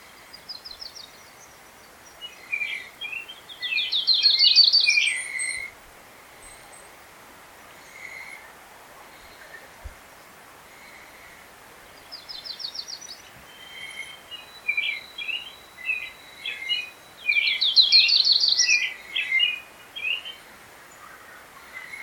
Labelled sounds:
Myrtle Warbler (Setophaga coronata)
- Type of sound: song
- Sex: male
- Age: adult
- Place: Michigamme Township, Marquette County, Michigan, United States
- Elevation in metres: 500
- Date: 2022-05-17 13:29
- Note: Bird singing from treetops in mixed boreal forest